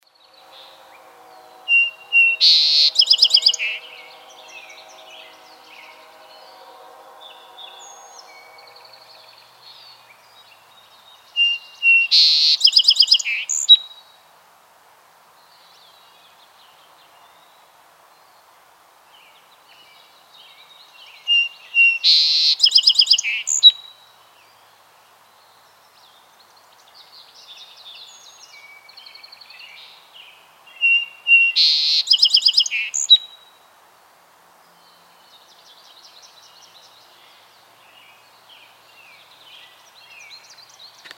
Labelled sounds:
Song Sparrow (Melospiza melodia)
- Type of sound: song
- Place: Oaks Bottom NWR, Portland, Multnomah County, Oregon, United States
- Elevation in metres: 0
- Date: 2018-04-25 12:33